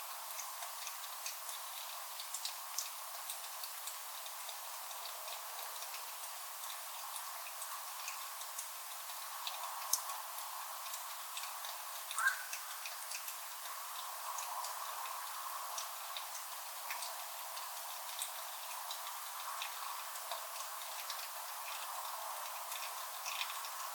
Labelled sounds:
Black-crowned Night Heron (Nycticorax nycticorax)
- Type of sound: nocturnal flight call